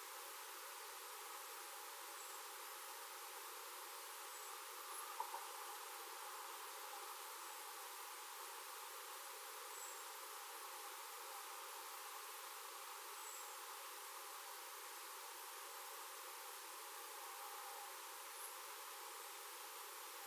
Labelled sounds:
Common Chiffchaff (Phylloscopus collybita)
- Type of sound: call